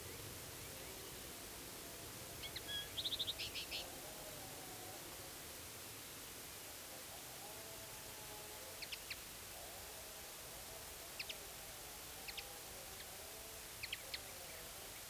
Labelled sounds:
Common Linnet (Linaria cannabina)
- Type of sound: song